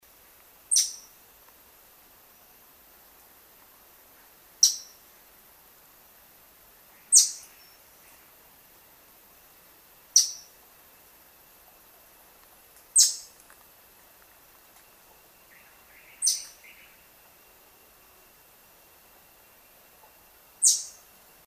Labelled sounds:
Rufous Gnateater (Conopophaga lineata)
- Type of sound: call
- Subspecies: lineata
- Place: Boa Nova dry forest, Bahia, Brazil
- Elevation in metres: 950
- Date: 2011-08-04